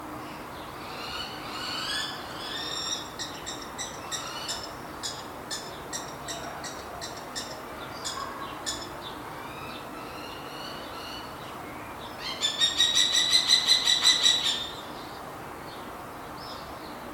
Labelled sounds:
Common Kestrel (Falco tinnunculus)
- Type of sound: call
- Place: Córdoba, Córdoba, Andalucía, Spain
- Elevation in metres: 130
- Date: 2022-04-08